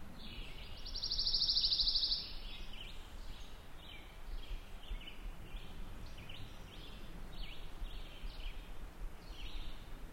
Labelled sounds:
Pine Warbler (Setophaga pinus)
- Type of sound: song